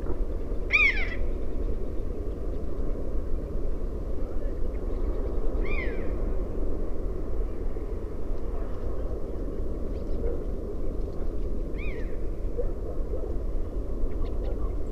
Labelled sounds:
Common Buzzard (Buteo buteo)
- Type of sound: call